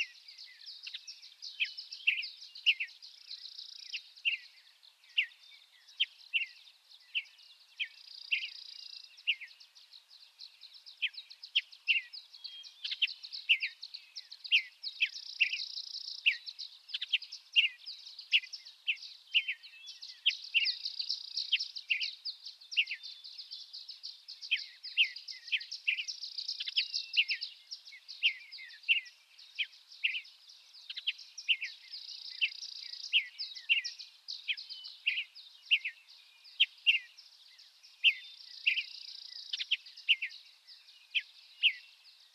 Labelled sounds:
Western Bluebird (Sialia mexicana)
- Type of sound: dawn song